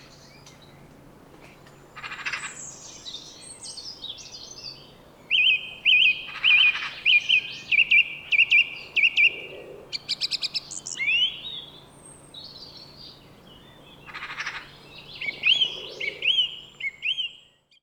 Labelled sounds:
Song Thrush (Turdus philomelos)
- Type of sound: song